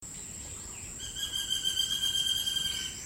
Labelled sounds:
Rufous Woodpecker (Micropternus brachyurus)
- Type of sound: call
- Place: Bazarghat F.V., Karimganj, Assam, India
- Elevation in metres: 50
- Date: 2015-06-07 07:00
- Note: Three Rufous Woodpeckers were seen together